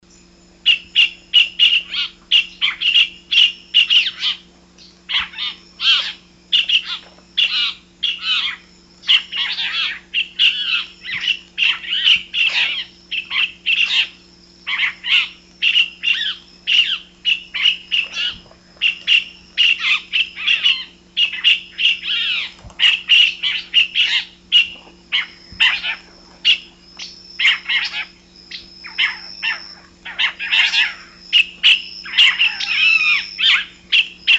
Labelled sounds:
Yellow-tailed Oriole (Icterus mesomelas)
- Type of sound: song
- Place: El Mirador, road to El Caucho, Peru
- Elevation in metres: 350
- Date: 2009-12-17 18:00